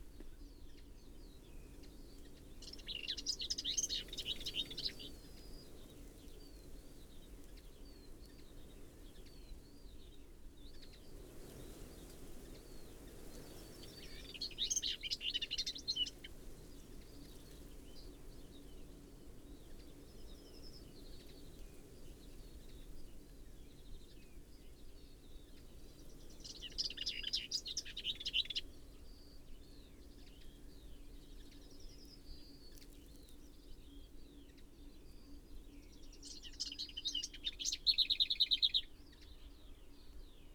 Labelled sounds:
Lesser Whitethroat (Curruca curruca)
- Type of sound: song
- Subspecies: curruca
- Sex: male
- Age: adult
- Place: Ryedale District (near Weaverthorpe), North Yorkshire, England, United Kingdom
- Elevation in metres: 90
- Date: 2020-05-26 07:47